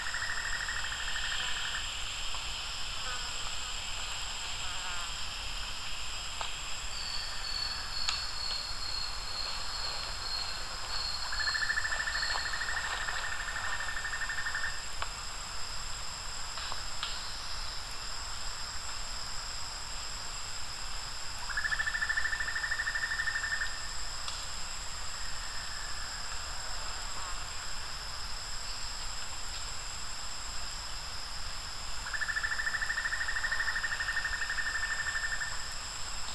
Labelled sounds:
White-necked Puffbird (Notharchus hyperrhynchus)